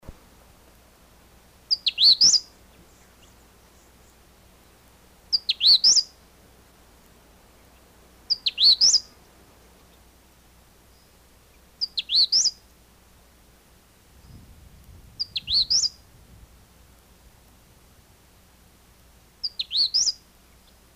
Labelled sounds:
Eastern Bristlebird (Dasyornis brachypterus)
- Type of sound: call, song
- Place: Barren Grounds Nature Reserve, NSW, Australia
- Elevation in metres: 575
- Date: 1993-12-04
- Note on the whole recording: Male reacted aggressively to playback. First scolds are from male, female scolds during second set of male song. Song is slightly feathered as male approached